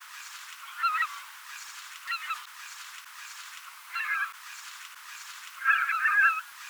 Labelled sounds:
Greater White-fronted Goose (Anser albifrons)
- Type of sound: flight call
- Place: Pian di barca, Alberese, Grosseto, Tuscany, Italy
- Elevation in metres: 10
- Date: 2010-02-13 17:00